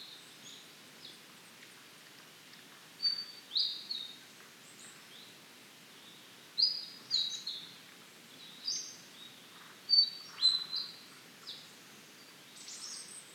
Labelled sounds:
Rufous-gorgeted Flycatcher (Ficedula strophiata)
- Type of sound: song